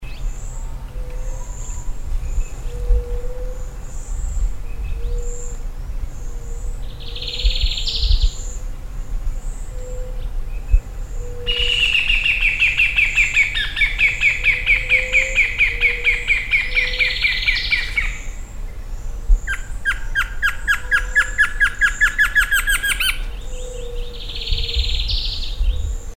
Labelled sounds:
Lesson's Seedeater (Sporophila bouvronides)
- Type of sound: call
- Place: Albania (Guajira), Colombia
- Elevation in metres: 400
- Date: 2005-06-15 08:00